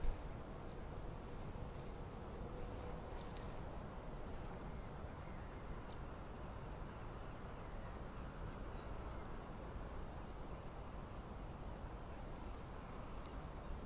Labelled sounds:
Great Spotted Woodpecker (Dendrocopos major)
- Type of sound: call
- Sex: male
- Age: adult
- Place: Brue Estuary (near Burnham-on-Sea), Somerset, England, United Kingdom
- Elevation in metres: 10
- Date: 2021-09-20 07:52